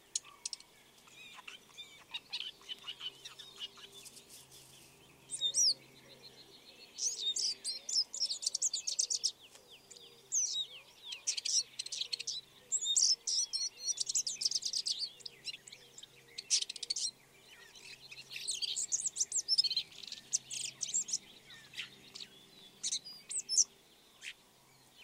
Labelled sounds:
Red-backed Shrike (Lanius collurio)